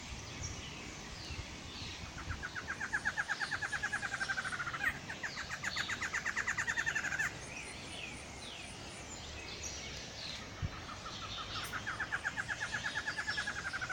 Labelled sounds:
Barred Antshrike (Thamnophilus doliatus)
- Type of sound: song
- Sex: female, male
- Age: adult
- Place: El Valle de Antón, Coclé Province, Panama
- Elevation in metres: 600
- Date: 2021-04-06 11:06
- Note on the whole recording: In the duets recorded here, the male always sang first